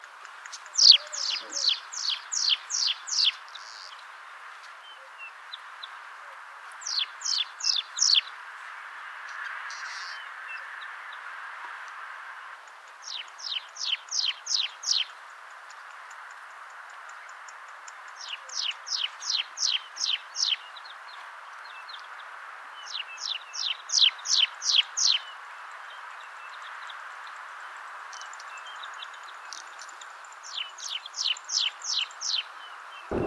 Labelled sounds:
Churring Cisticola (Cisticola njombe)
- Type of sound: song
- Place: Igumbilo Ranch, Makete, Njombe, Mbeya Region, Tanzania
- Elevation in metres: 2600
- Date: 2018-12-26 09:00